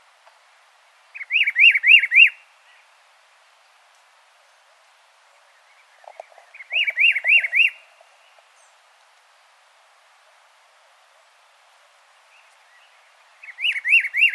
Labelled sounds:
Rufous-browed Peppershrike (Cyclarhis gujanensis)
- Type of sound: song
- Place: Itatiaia National Park - Agulhas Negras road, Brazil
- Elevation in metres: 2100
- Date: 2016-09-18 16:00